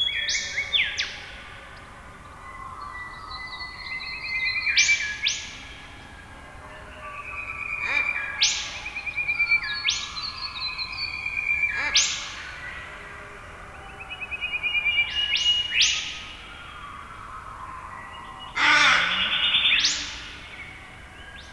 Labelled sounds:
Australian Golden Whistler (Pachycephala pectoralis)
- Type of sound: dawn song